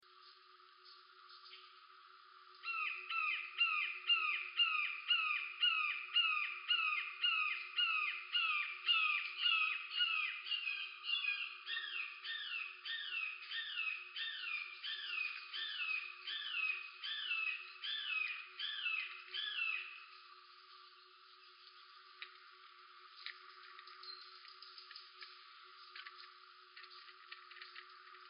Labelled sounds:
Red-shouldered Hawk (Buteo lineatus)
- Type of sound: call
- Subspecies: elegans
- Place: Wickenburg, Maricopa County, Arizona, United States
- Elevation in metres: 600
- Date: 2019-09-21 09:55